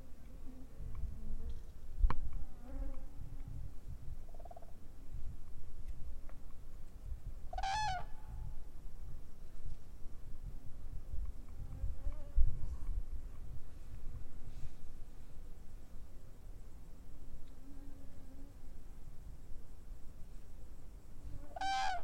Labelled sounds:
Common Crane (Grus grus)
- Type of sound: call